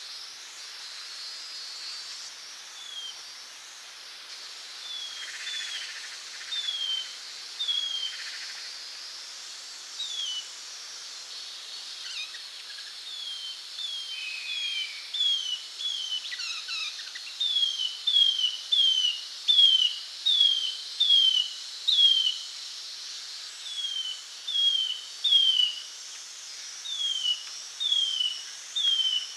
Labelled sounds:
Alagoas Antwren (Myrmotherula snowi)